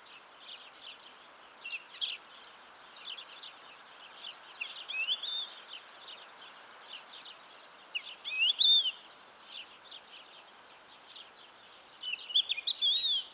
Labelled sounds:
Thekla's Lark (Galerida theklae)
- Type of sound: call